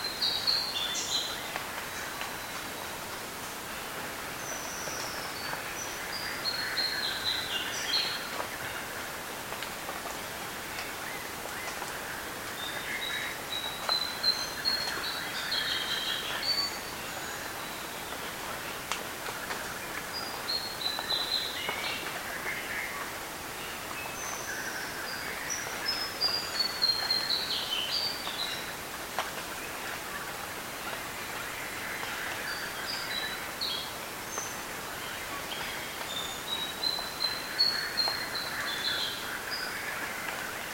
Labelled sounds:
Olive Sunbird (Cyanomitra olivacea)
- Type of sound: song